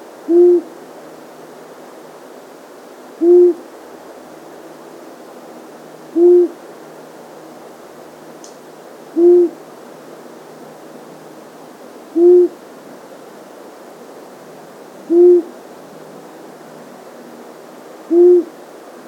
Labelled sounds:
Long-eared Owl (Asio otus)
- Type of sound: song